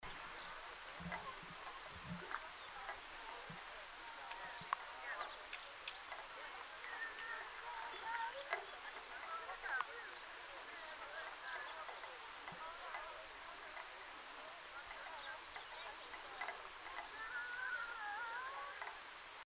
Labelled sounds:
Dunnock (Prunella modularis)
- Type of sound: call
- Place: Karpacz, jeleniogórski, Lower Silesian Voivodeship, Poland
- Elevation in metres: 1400
- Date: 2013-05-02 13:07